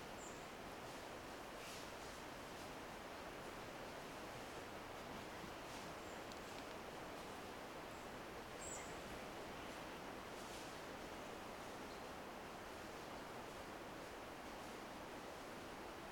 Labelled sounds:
Rusty-winged Starling (Aplonis zelandica)
- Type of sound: call